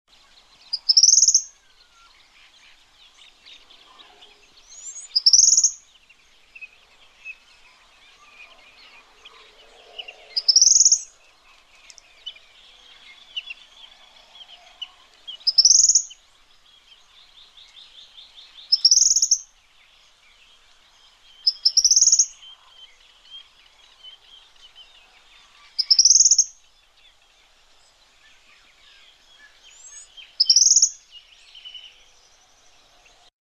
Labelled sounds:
Tropical Kingbird (Tyrannus melancholicus)
- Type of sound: song
- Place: Morrocoy NP, Falcon 0 -, Venezuela
- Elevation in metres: 100
- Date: 1996-11-17 07:00